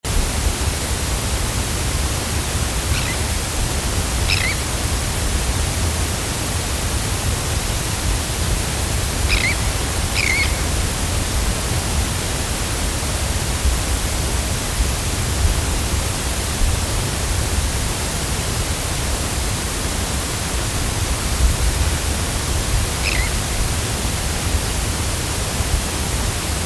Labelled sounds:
Sandwich Tern (Thalasseus sandvicensis)
- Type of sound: call, flight call, nocturnal flight call
- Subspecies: sandvicensis
- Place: Rubha Thairbeirt, Ros an Ear, Na Gaidhealtachd, Scotland, United Kingdom
- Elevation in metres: 10
- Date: 2021-07-24 01:38
- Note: Nocturnal flight calls recorded at coastal lighthouse